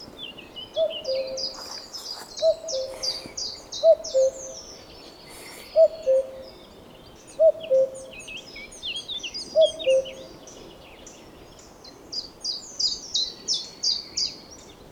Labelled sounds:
Common Cuckoo (Cuculus canorus)
- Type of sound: song
- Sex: male
- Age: adult
- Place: Arrondissement de Châtellerault (near Thuré), Vienne, Nouvelle-Aquitaine, France
- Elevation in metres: 80
- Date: 2023-04-10 11:00